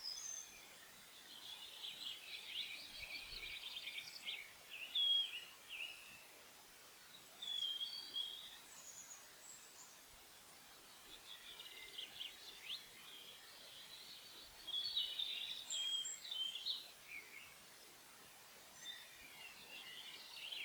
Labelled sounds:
Wood Warbler (Phylloscopus sibilatrix)